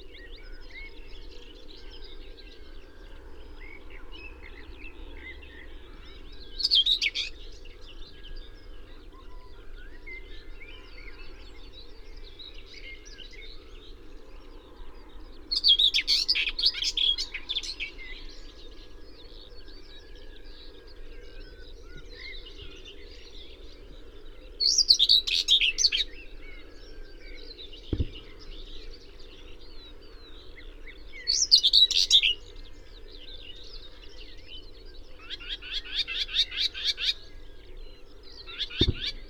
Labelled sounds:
Common Whitethroat (Curruca communis)